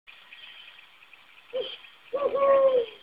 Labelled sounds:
Brown Wood Owl (Strix leptogrammica)
- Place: Aralam wildlife sanctuary, Kannur, India
- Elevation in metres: 35
- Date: 2010-03-13